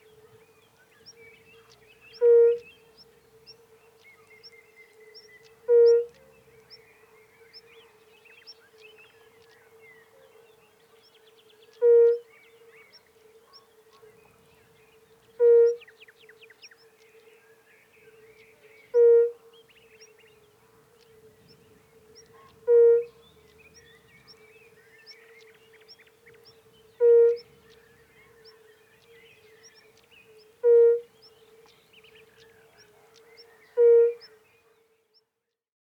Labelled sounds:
Fire-Bellied Toad (Bombina bombina)
- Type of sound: advertisement call